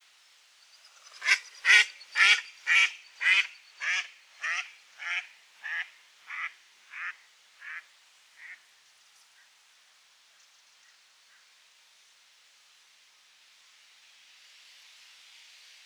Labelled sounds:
Mallard (Anas platyrhynchos)
- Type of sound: flight call
- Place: Hensies, Hainaut, Région wallonne, Belgium
- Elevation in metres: 20
- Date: 2015-10-15 08:30